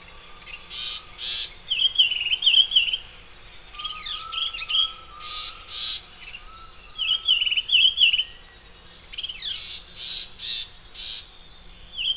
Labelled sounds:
Ashy-headed Greenlet (Hylophilus pectoralis)
- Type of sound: song